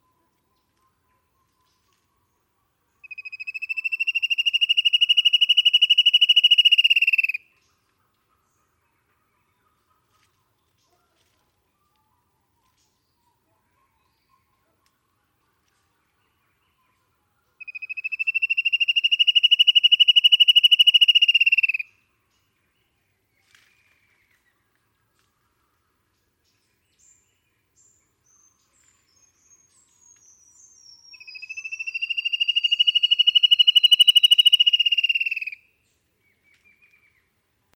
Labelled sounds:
Spot-backed Antshrike (Hypoedaleus guttatus)
- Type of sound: song